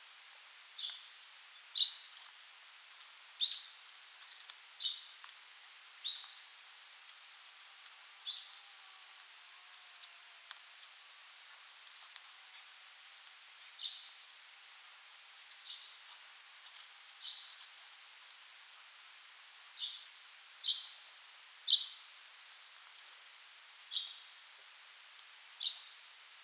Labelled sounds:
Eurasian Crag Martin (Ptyonoprogne rupestris)